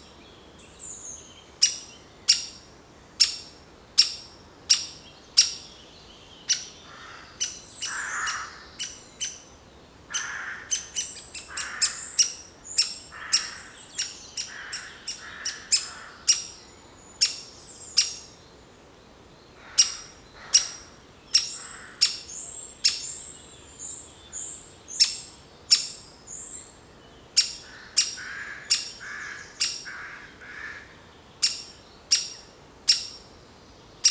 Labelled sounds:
Great Spotted Woodpecker (Dendrocopos major)